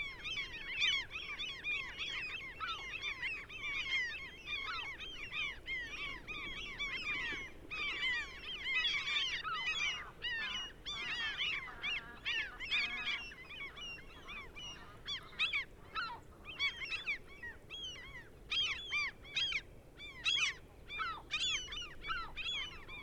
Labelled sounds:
Common Gull (Larus canus)
- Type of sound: flight call